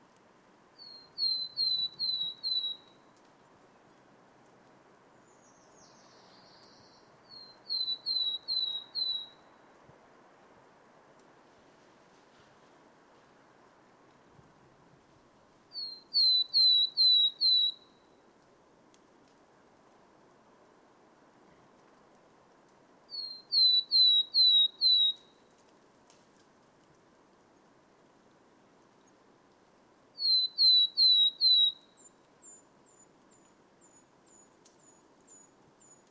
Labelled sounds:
Willow Tit (Poecile montanus)
- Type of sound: Song
- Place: Norway Hansmyra, Norway
- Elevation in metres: 70
- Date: 2012-04-12 14:30